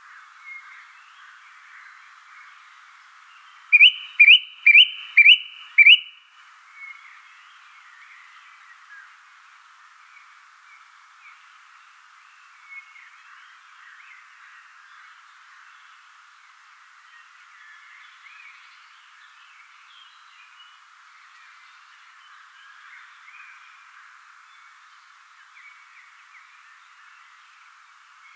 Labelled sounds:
Song Thrush (Turdus philomelos)
- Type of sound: song